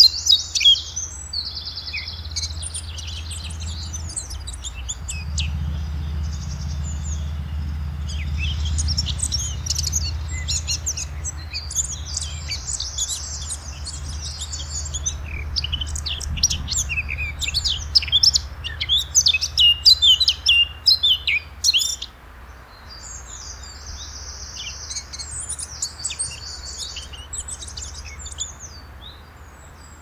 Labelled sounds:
Eurasian Blackcap (Sylvia atricapilla)
- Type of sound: song